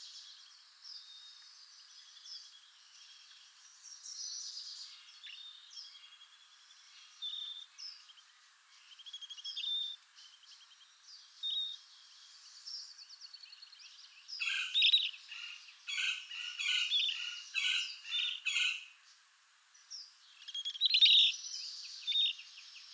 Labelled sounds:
Northern Beardless Tyrannulet (Camptostoma imberbe)